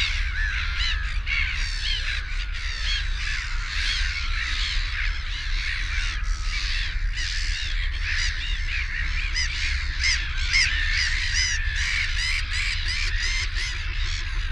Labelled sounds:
Black-headed Gull (Chroicocephalus ridibundus)